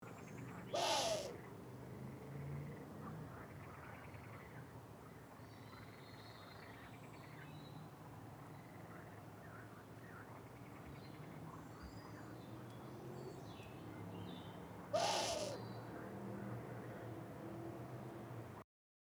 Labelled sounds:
Long-eared Owl (Asio otus)
- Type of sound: call
- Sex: female
- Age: adult
- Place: Schoorl, Bovenweg (near Schoorl), Bergen, Noord-Holland, Netherlands
- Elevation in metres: 10
- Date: 2021-06-13 22:45
- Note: End of hot spring day, hardly any wind. To me this harsh aggressive version of Vvvw call indicates a female nearby a nest though the nest was not seen in this case, nor were juveniles heard. So sex is not 100% certain. But the years before this was the case in this area. Owl was not on the nest, but low in the tree. The night before in a different one